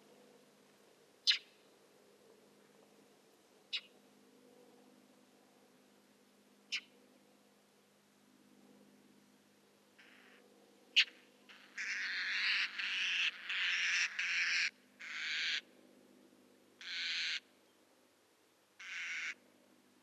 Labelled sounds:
Northern Mockingbird (Mimus polyglottos)